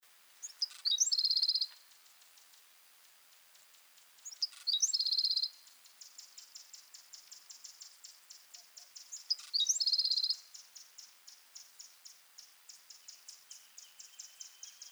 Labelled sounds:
Black-throated Sparrow (Amphispiza bilineata)
- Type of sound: song
- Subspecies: deserticola
- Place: Alamo Canyon, Organ Pipe Cactus N.M., Arizona, United States
- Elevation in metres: 500
- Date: 2012-08-20 06:56